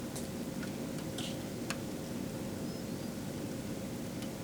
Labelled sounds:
Common Sandpiper (Actitis hypoleucos)
- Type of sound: nocturnal flight call
- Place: Moeskroen, Henegouwen, Waals Gewest, Belgium
- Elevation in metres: 30
- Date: 2020-05-10 03:32